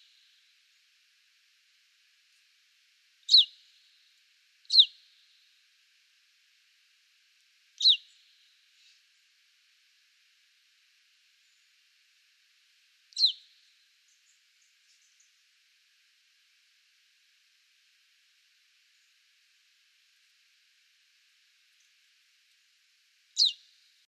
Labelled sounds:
Painted Whitestart (Myioborus pictus)
- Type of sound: call